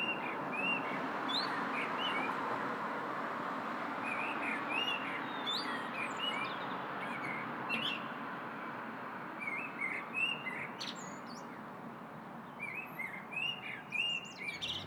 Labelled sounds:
Common Blackbird (Turdus merula)
- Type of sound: song